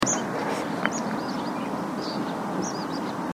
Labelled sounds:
Water Pipit (Anthus spinoletta)
- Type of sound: call
- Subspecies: coutellii
- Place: Bik'at Beit She'an (near Kfar Ruppin), North District, Israel
- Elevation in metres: -250
- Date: 2013-11-16 15:30